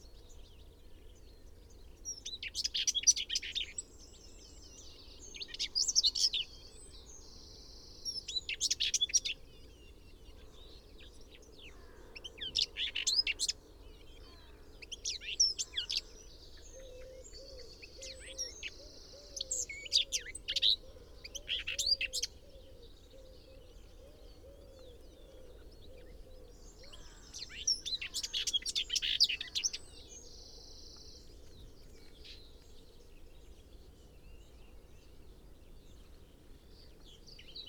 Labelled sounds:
Common Whitethroat (Curruca communis)
- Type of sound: song